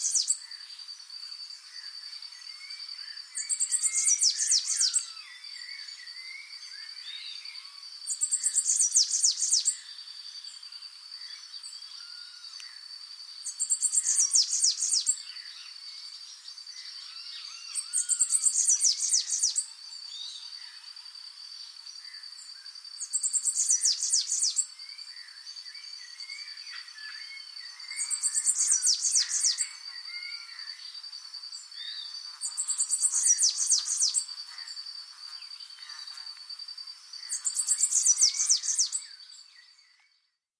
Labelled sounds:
Bananaquit (Coereba flaveola)
- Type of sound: song